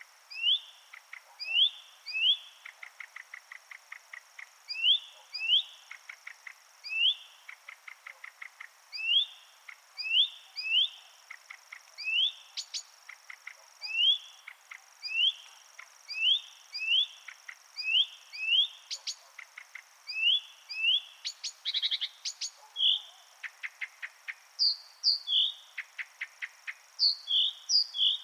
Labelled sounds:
Blyth's Reed Warbler (Acrocephalus dumetorum)
- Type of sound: song